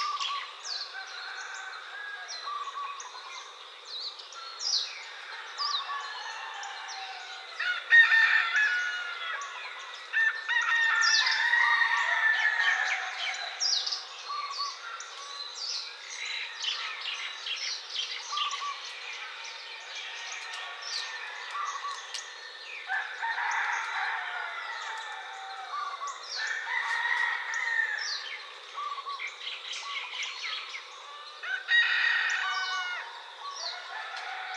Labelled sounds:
Red Junglefowl (Gallus gallus)
- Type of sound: call